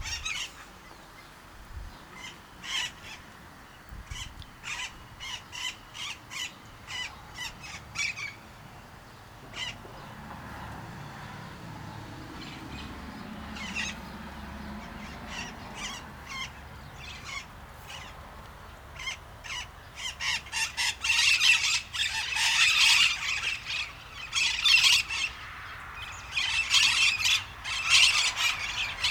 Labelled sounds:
Slender-billed Parakeet (Enicognathus leptorhynchus)